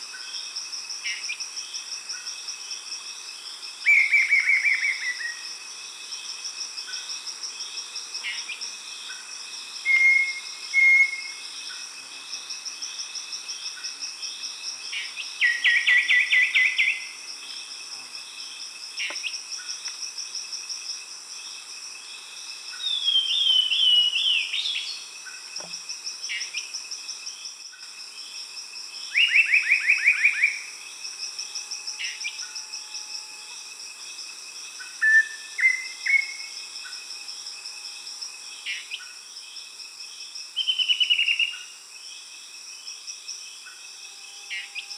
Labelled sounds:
Lawrence's Thrush (Turdus lawrencii)
- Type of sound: song